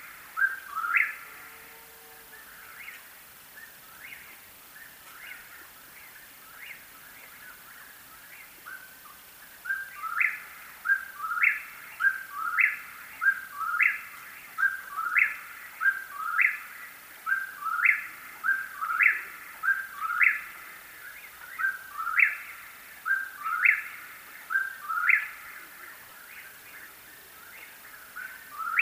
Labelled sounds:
Eastern Whip-poor-will (Antrostomus vociferus)